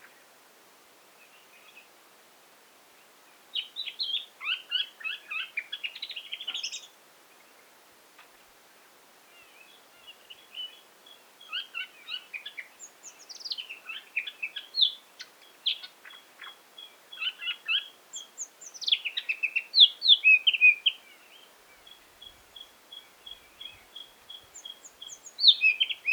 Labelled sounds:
Chestnut-vented Warbler (Curruca subcoerulea)
- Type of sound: imitation